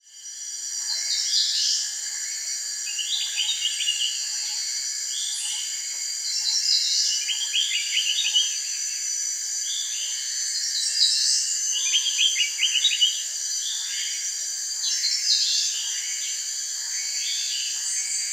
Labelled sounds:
Eastern Crowned Warbler (Phylloscopus coronatus)
- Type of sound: subsong
- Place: Johor, Panti Forest Reserve, Bunker Trail, Malaysia
- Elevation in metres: 10
- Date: 2024-03-16 10:30